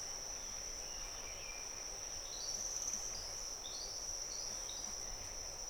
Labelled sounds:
White-winged Cotinga (Xipholena atropurpurea)